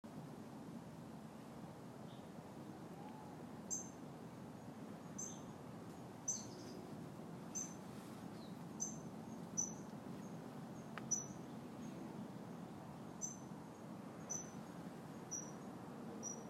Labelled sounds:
Pale-legged Leaf Warbler (Phylloscopus tenellipes)
- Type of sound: call
- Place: Hong Kong, Southern District, Hong Kong Island, China
- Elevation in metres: 170
- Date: 2017-11-10 10:00
- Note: ID not 100% certain but sounds higher pitch than Sakhalin Leaf Warbler, bird seen well, response to Pale-legged song